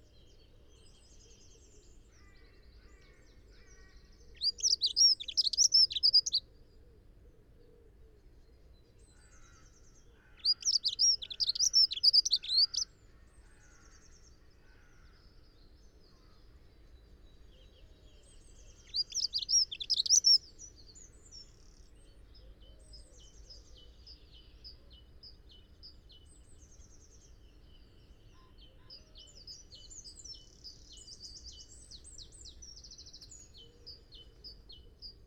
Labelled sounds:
Dunnock (Prunella modularis)
- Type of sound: song